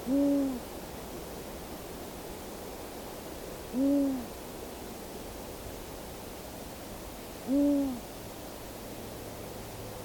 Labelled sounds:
Long-eared Owl (Asio otus)
- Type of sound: song